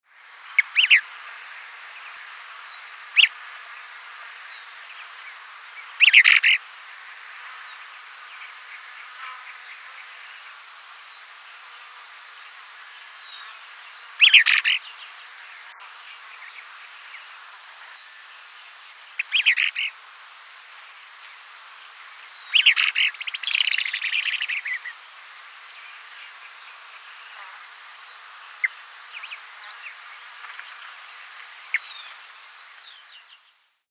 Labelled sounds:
Small-billed Elaenia (Elaenia parvirostris)
- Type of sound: song
- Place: Saladillo-Vivero Cazon, Buenos Aires, Argentina